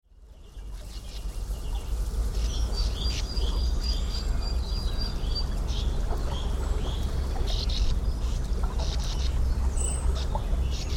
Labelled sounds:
Sand Martin (Riparia riparia)
- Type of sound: call, flight call
- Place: A Condomiña, Bertamiráns, A Coruña, Galicia, Spain
- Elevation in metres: 30
- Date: 2014-04-26 12:30